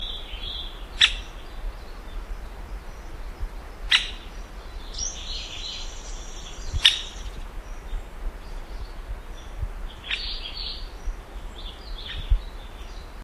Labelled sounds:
White-backed Woodpecker (Dendrocopos leucotos)
- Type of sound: call
- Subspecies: tangi
- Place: Wuyipeng Research Station, Wolong, Sichuan, China
- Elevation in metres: 2850
- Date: 2011-06-08